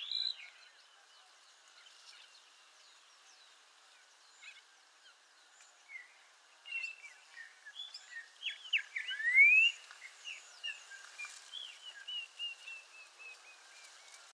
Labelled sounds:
Blue-grey Saltator (Saltator coerulescens)
- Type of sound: song